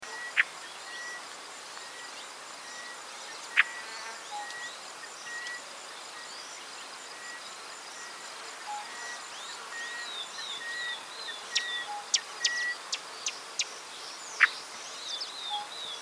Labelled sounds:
Brown-crowned Tchagra (Tchagra australis)
- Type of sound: call
- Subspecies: emini
- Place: PDs Patch, W of Arusha, Arusha Region, Tanzania
- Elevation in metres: 1400
- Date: 2017-11-07 14:11